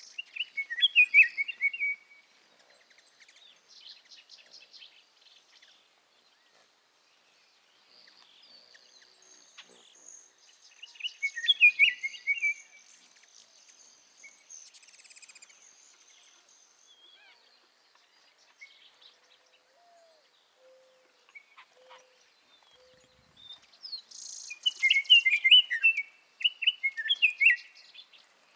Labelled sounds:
Scott's Oriole (Icterus parisorum)